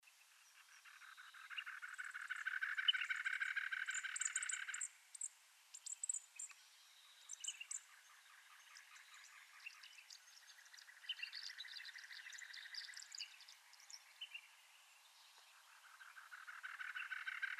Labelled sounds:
Cactus Wren (Campylorhynchus brunneicapillus)
- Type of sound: song
- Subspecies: couesi
- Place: Twin Peaks Campground, Organ Pipe Cactus N.M., Pima County, Arizona, United States
- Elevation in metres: 500
- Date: 2019-02-27 06:42